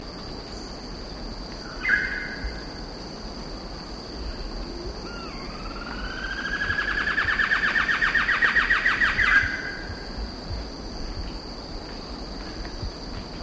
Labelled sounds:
Common Paradise Kingfisher (Tanysiptera galatea)
- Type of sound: song
- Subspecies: nais
- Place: Seram, Indonesia
- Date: 1998-03-14
- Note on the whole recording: Previously published on AVoCet as AV5653. Certainty: 100%. ID determined by: not specifically indicated; recordist normally sees birds recorded and indicates if any question; distinctive. GPS: rough estimate from Google Earth. Habitat: small patch of fairly undisturbed forest within a large area of severely degraded logged forest. narration sounds slow